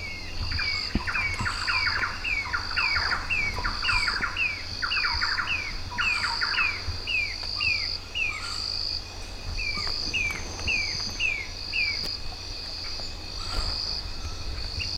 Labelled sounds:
Ihering's Antwren (Myrmotherula iheringi)
- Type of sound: song